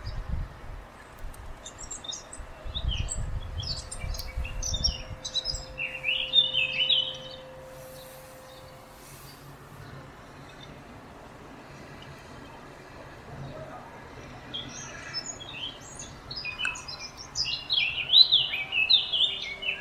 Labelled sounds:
Eurasian Blackcap (Sylvia atricapilla)
- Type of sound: song